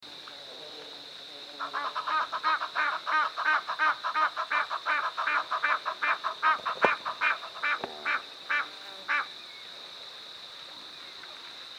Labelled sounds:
Egyptian Goose (Alopochen aegyptiaca)
- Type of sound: call
- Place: Kruger Park, Ehlanzeni, Mpumalanga, South Africa
- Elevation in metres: 320
- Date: 2017-07-09 17:00
- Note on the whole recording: Male and female calling together from edge of river